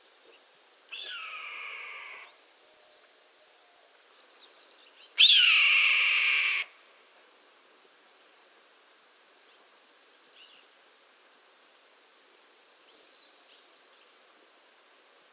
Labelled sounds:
Red-tailed Hawk (Buteo jamaicensis)
- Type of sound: call